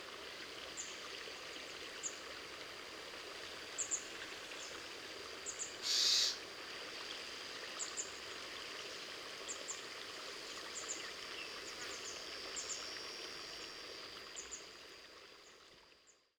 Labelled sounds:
Grey Wagtail (Motacilla cinerea)
- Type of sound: call